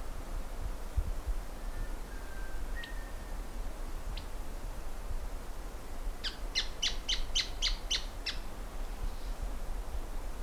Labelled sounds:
White-throated Tyrannulet (Mecocerculus leucophrys)